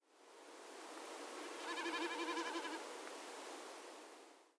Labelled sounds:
Common Snipe (Gallinago gallinago)
- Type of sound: song
- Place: Tychy, Tychy, śląskie, Poland
- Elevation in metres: 240
- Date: 2020-03-30 18:28
- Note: Wet meadows in the forest, high pass filter 300 Hz 48 dB, ZOOM H1n